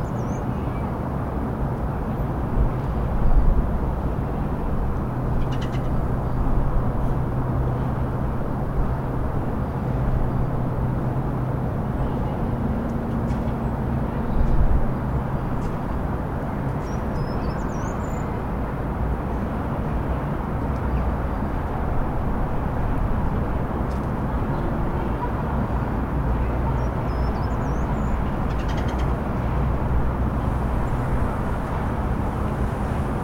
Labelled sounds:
Black-throated Thrush (Turdus atrogularis)
- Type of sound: call